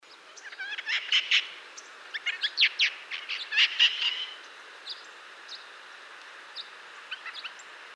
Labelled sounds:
White-fronted Amazon (Amazona albifrons)
- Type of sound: call
- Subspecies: saltuensis
- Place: Las Cabras, Álamos, Sonora, Mexico
- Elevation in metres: 300
- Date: 2014-12-18 08:35
- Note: calling in flight